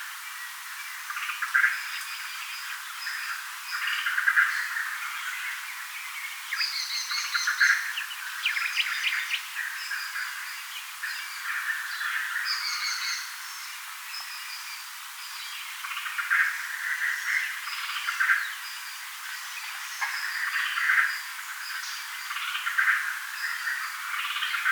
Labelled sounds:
Little Greenbul (Eurillas virens)
- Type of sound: call